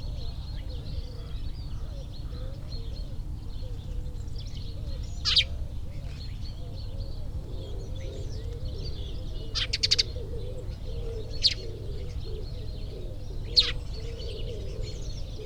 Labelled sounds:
Eurasian Tree Sparrow (Passer montanus)
- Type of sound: call